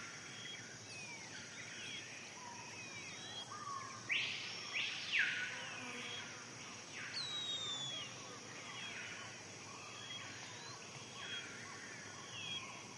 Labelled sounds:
Black-faced Hawk (Leucopternis melanops)
- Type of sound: call